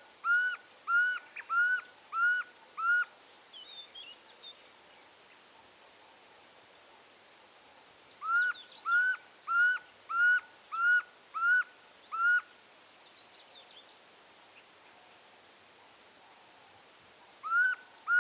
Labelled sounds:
Common Scimitarbill (Rhinopomastus cyanomelas)
- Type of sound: song